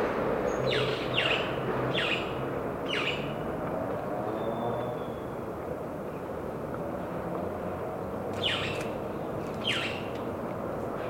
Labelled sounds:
Boat-billed Flycatcher (Megarynchus pitangua)
- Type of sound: call